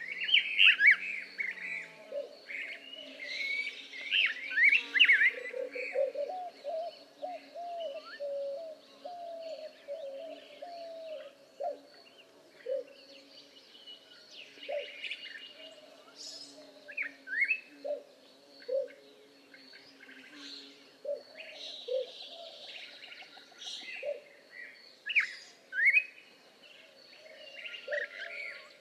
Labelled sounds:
Russet-crowned Motmot (Momotus mexicanus)
- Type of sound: call